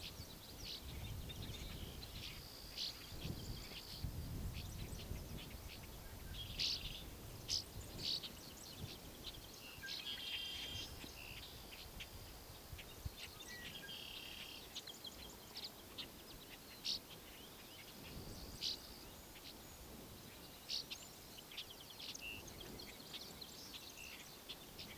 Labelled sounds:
Northern Rough-winged Swallow (Stelgidopteryx serripennis)